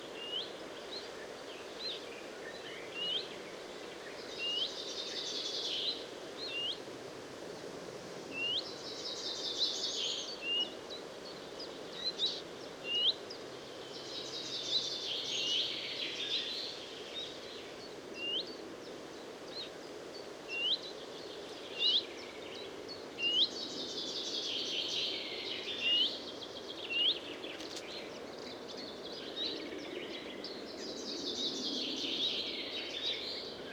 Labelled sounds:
Willow Warbler (Phylloscopus trochilus)
- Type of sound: begging call, call
- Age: juvenile
- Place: Saint-Léger-en-Yvelines, Yvelines, Île-de-France, France
- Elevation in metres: 160
- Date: 2019-06-15 09:30